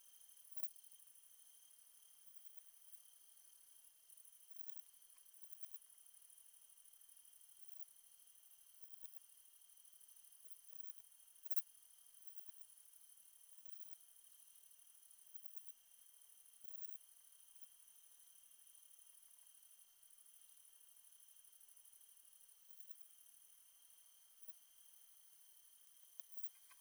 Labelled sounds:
Antaxius pedestris
- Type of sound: aberrant, calling song
- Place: Arrondissement de Nice (near La Brigue), Alpes-Maritimes, Provence-Alpes-Côte d'Azur, France
- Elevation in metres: 1500
- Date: 2023-08-21 23:00